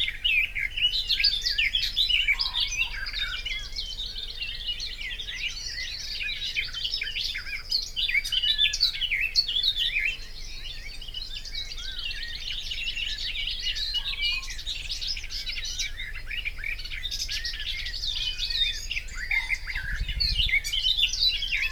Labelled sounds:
Garden Warbler (Sylvia borin)
- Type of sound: song